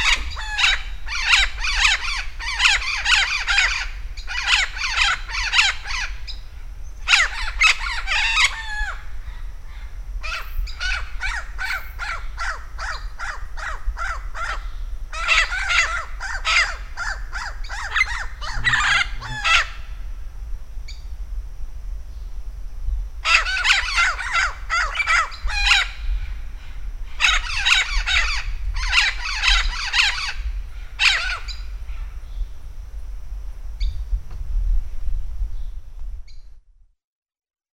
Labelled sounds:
Vinaceous-breasted Amazon (Amazona vinacea)
- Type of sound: song